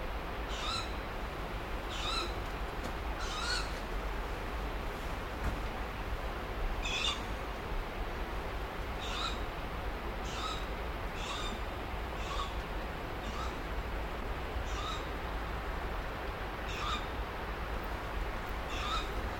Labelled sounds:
Tawny Owl (Strix aluco)
- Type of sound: begging call